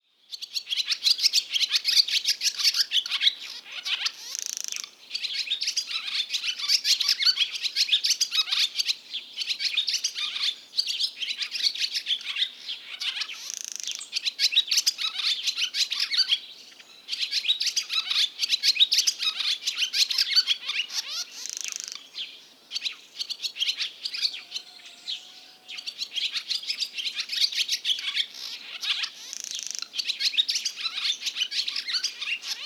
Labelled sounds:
Barn Swallow (Hirundo rustica)
- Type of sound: song
- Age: adult
- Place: Gmina Narewka (near Siemianówka), Powiat hajnowski, Podlaskie, Poland
- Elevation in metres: 150
- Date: 2021-07-23 04:40